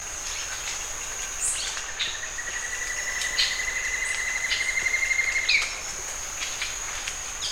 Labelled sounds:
Greyish Mourner (Rhytipterna simplex)
- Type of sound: song
- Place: Caño Colorado, Monagas, Venezuela
- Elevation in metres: 0
- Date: 1994-03-05
- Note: ID certainty 100%. (Archiv. tape 8 side A track 44 seq. A)